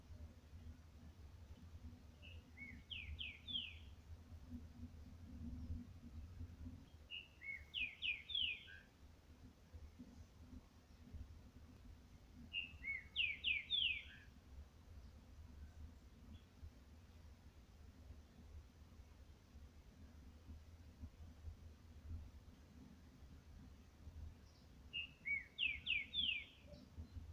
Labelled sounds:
Green-winged Saltator (Saltator similis)
- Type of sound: song
- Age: adult
- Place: Departamento Colón, Entre Ríos, Argentina
- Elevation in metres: 20
- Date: 2019-08-12 06:30